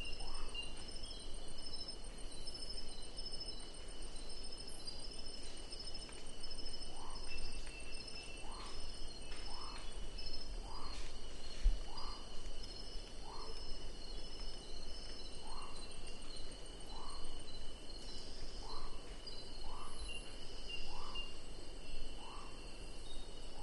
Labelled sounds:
Blackish Nightjar (Nyctipolus nigrescens)
- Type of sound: call